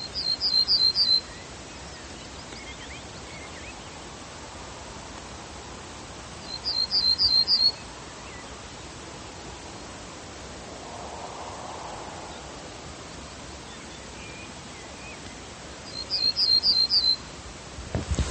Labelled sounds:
Ortolan Bunting (Emberiza hortulana)
- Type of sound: song